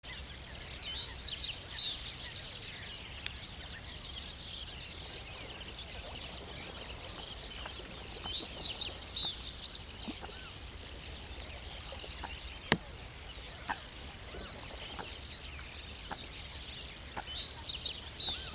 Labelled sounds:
Common Reed Bunting (Emberiza schoeniclus)
- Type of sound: song
- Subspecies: ukrainae
- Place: Priyutnoye, Priyutnenskiy rayon, Respublika Kalmykiya, Russian Federation
- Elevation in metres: 20
- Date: 2017-04-14 07:30